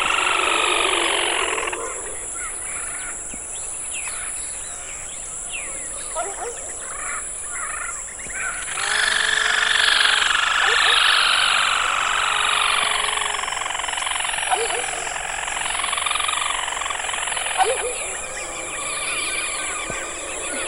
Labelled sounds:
Rusty-flanked Crake (Laterallus levraudi)
- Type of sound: song